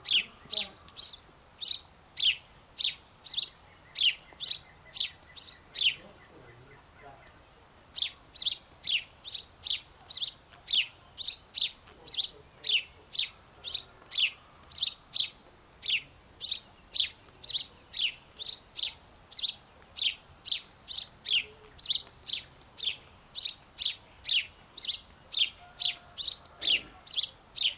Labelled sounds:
House Sparrow (Passer domesticus)